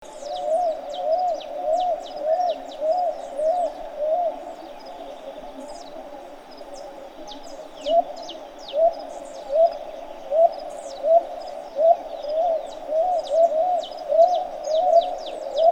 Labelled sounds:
Plain-breasted Ground Dove (Columbina minuta)
- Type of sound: song
- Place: Montanha, Espírito Santo, Brazil
- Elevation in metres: 190
- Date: 2018-03-01 07:00
- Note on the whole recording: FCF2379 - Fonoteca Casa da Floresta